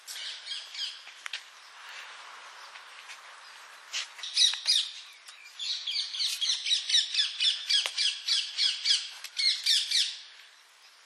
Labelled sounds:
Rose-ringed Parakeet (Psittacula krameri)
- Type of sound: flight call
- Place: Herzliya Pituach, Israel
- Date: 2011-04-22 19:00